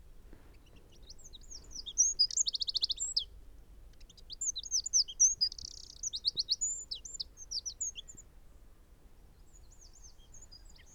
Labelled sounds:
Eurasian Wren (Troglodytes troglodytes)
- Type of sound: song
- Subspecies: troglodytes
- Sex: male
- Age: adult
- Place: Ryedale District (near Helperthorpe), North Yorkshire, England, United Kingdom
- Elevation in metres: 100
- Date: 2020-11-10 06:55